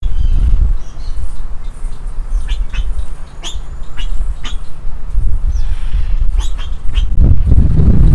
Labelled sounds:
Razor-billed Curassow (Mitu tuberosum)
- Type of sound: alarm call
- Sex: female, male
- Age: adult, juvenile
- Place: Britânia, Britânia, Goiás, Brazil
- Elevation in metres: 260
- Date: 2022-05-07 07:00